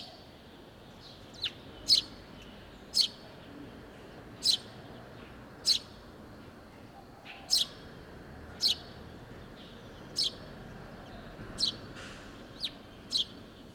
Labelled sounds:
Eurasian Tree Sparrow (Passer montanus)
- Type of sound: call